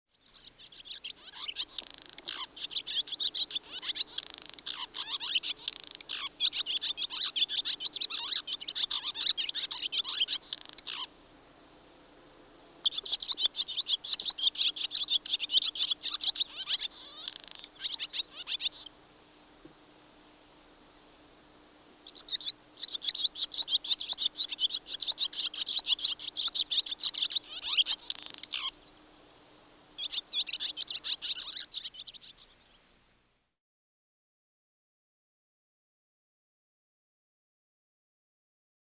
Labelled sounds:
Barn Swallow (Hirundo rustica)
- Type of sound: call
- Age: adult
- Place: Lac du Bois, Kamloops, British Columbia, Canada
- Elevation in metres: 850
- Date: 1984-06-18 08:30
- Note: Mono with one mic in parabolic reflector in analog recorder